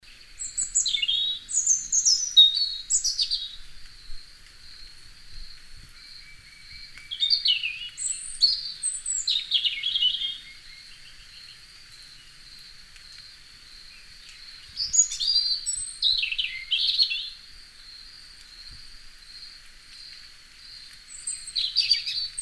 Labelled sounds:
European Robin (Erithacus rubecula)
- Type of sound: song
- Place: Le Thor, Vaucluse, Provence-Alpes-Côte d'Azur, France
- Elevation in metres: 50
- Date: 2017-05-09 19:00